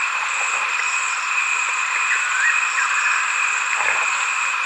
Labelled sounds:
Black-shouldered Nightjar (Caprimulgus nigriscapularis)
- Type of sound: song
- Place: Bouna, Savanes, Ivory Coast
- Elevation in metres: 200
- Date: 2018-01-26 18:30
- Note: one of the always identical strophes of this species